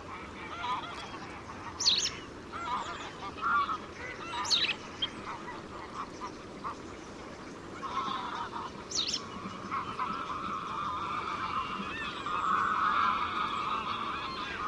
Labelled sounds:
White Wagtail (Motacilla alba)
- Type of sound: call